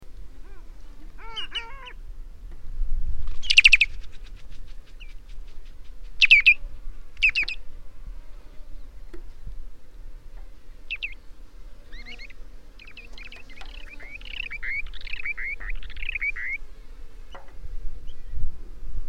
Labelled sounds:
Short-billed Dowitcher (Limnodromus griseus)
- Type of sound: call, song
- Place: Churchill, MB, Canada
- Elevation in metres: 5
- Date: 2010-06-20 14:54
- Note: Given from ground at breeding site